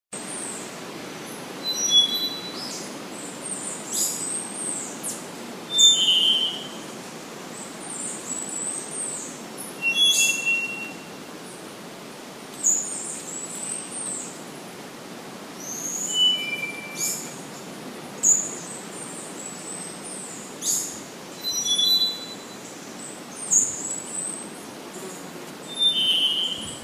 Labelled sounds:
Black-faced Solitaire (Myadestes melanops)
- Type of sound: song
- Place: Lost & Found Trail, Hornito, Gualaca, Provincia de Chiriquí, Panama
- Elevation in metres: 1400
- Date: 2017-09-06 09:30
- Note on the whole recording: No modification to recording made. Wind increases towards end of recording